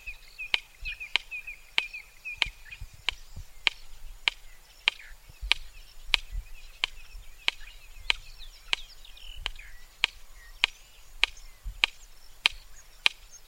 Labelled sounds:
Red-crested Korhaan (Lophotis ruficrista)
- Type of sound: call